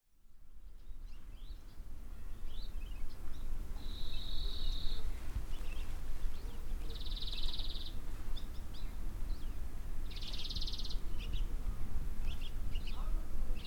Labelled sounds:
Yemen Serin (Crithagra menachensis)
- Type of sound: song
- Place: Tanomah, Aseer Province, Saudi Arabia
- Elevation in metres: 2300
- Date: 2022-03-30 15:00